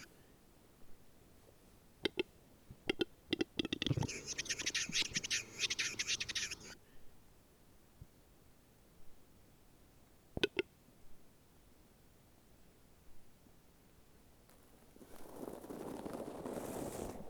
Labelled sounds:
Western Capercaillie (Tetrao urogallus)
- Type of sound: song